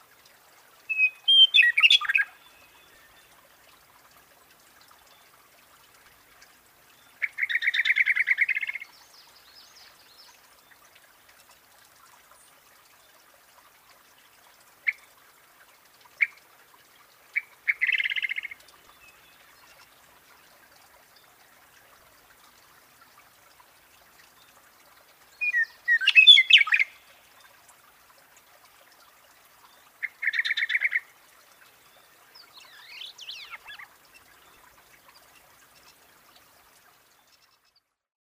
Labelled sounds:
Western Meadowlark (Sturnella neglecta)